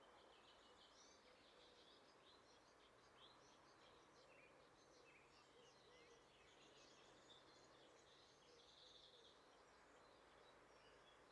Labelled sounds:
Song Thrush (Turdus philomelos)